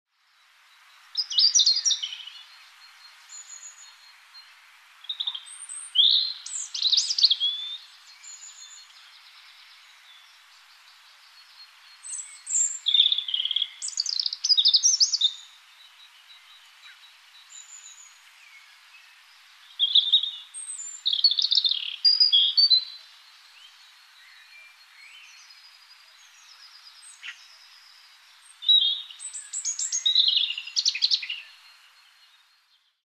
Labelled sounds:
European Robin (Erithacus rubecula)
- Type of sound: song
- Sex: male
- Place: Laarne, East Flanders, Flemish Region, Belgium
- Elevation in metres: 0
- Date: 2012-05-14 14:30